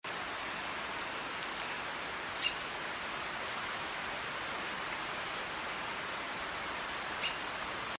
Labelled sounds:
White-throated Spadebill (Platyrinchus mystaceus)
- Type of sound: call
- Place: Reserva Curi-Cancha, Monteverde, Costa Rica
- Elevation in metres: 1500
- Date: 2016-07-30 15:00
- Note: Foraging about 5ft off the ground in the understory, about 20ft from me. Amplified and high pass filter with Audacity